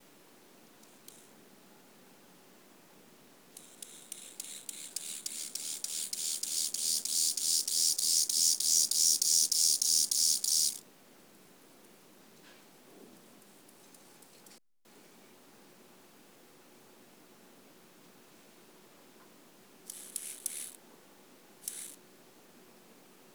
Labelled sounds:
Chorthippus mollis
- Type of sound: calling song
- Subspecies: ignifer
- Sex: male
- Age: adult
- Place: Lombardia, Mese, Pratomorello, Italy
- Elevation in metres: 1100
- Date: 1992-10-21
- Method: studio recording